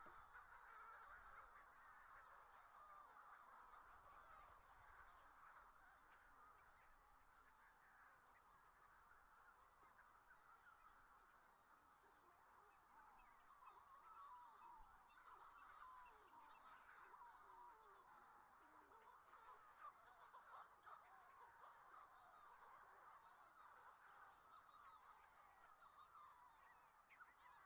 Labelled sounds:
Manx Shearwater (Puffinus puffinus)
- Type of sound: call